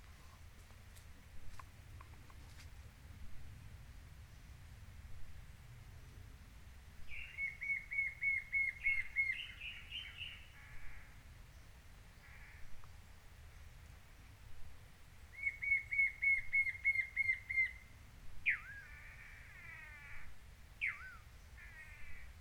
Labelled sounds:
White-shouldered Fire-eye (Pyriglena leucoptera)
- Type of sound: song